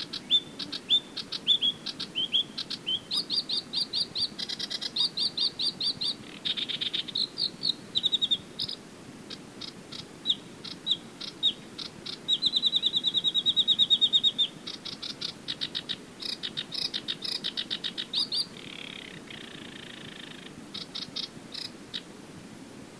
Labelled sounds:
Sedge Warbler (Acrocephalus schoenobaenus)
- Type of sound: song